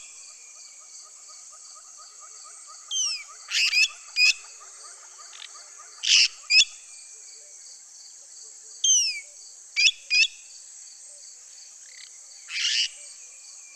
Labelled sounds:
Brown-necked Parrot (Poicephalus fuscicollis)
- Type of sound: call